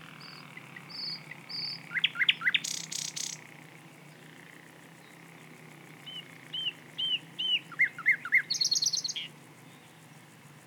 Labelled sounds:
Common Nightingale (Luscinia megarhynchos)
- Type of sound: song